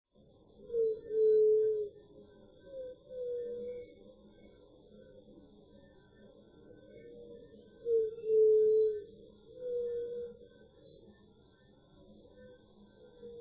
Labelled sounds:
White-tipped Dove (Leptotila verreauxi)
- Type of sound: song
- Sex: male
- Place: Estancia La Candelaria, Lobos, Buenos Aires, Argentina
- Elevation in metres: 40
- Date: 1978-10-14 17:00
- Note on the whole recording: Courtship songs of three male doves closely following female doves. Perched low or walking on the ground near a large bamboo patch (1200 square meters) where several doves roosted. All White-tipped doves I saw in La Candelaria had bluish eye-rings. This dove was the less abundant of the 4 native pigeons. Their breeding season extended from August to January. I wrote a paper on their breeding behavior (El Hornero: 89-95, 1983)